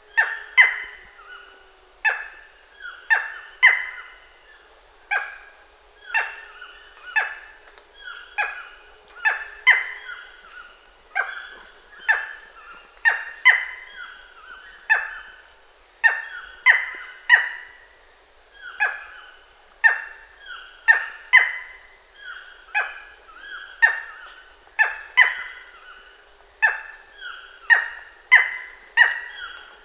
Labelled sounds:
Plumbeous Forest Falcon (Micrastur plumbeus)
- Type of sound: song